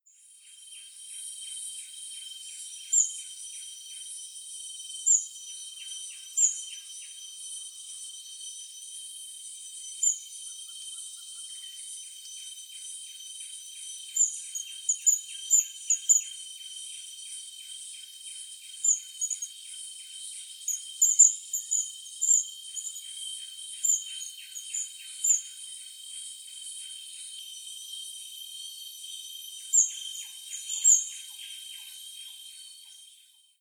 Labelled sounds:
Oriental Dwarf Kingfisher (Ceyx erithaca)
- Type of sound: call
- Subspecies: erithaca
- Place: Taman Negara National Park, Malaysia
- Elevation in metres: 110
- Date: 1988-03-04 10:00